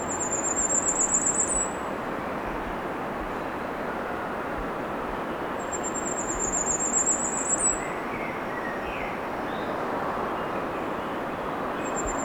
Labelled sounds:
Common Firecrest (Regulus ignicapilla)
- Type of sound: song